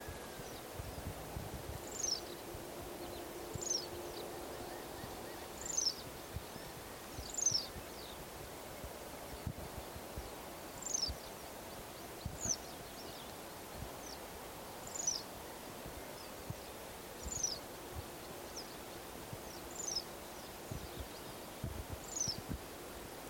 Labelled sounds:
Western Yellow Wagtail (Motacilla flava)
- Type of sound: call
- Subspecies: thunbergi
- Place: Lake Brånsjön, Vännäs, Västerbotten County, Sweden
- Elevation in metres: 70
- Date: 2013-05-24 03:02
- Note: Male in territory, an example of an not-so-common variety of one of the common calls, may it be song or some kind of excitement call (or a transition). It seemed to be a typical M f thunbergi, without traces of southern ssp flava. Habitat: grazed meadows near eutropic lake. One of several males and females in this area